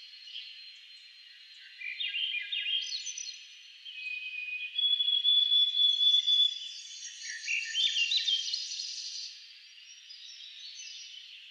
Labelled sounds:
White-throated Sparrow (Zonotrichia albicollis)
- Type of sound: song